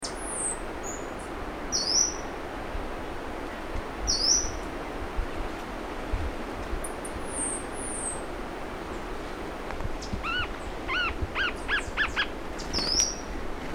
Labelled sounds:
Ochre-lored Flatbill (Tolmomyias flaviventris)
- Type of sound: song
- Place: Sistemas de Trilhas do PPBio, Parque Nacional do Viruá, Caracaraí, Roraima, Brazil
- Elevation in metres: 80
- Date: 2014-03-10 08:30